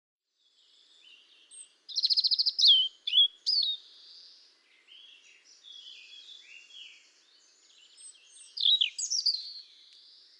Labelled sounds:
European Robin (Erithacus rubecula)
- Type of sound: song
- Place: Salir do Porto, Caldas da Rainha, Leiria, Portugal
- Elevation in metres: 80
- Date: 2018-05-08 06:00